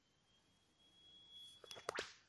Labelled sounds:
Eastern Whipbird (Psophodes olivaceus)
- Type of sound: call
- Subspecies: olivaceus
- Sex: male
- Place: Faulconbridge, Blue Mountains City Council, New South Wales, Australia
- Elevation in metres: 480
- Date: 2018-10-08 07:21
- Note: Recorded on a deck at the back of the house at the provided coordinates, about 5-10 m above ground. This is typical dry sclerophyll forest on a ridge with eucalypts and casuarinas dominating the canopy, in different areas. There are intermittent creeks (more like ponds along the creekline as of Nov 2018) at the valley bottoms east and west about 200 m away. My recording device is a smart phone, a Xiaomi Redmi Note 4X